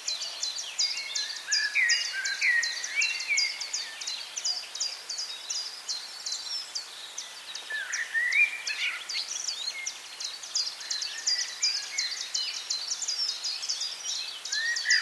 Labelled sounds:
Common Blackbird (Turdus merula)
- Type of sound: song